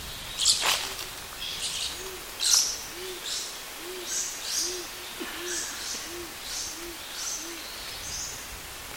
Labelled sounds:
Olive-headed Lorikeet (Trichoglossus euteles)
- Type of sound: call
- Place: Wetar Island, Indonesia
- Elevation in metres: 190
- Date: 2014-10-11 11:00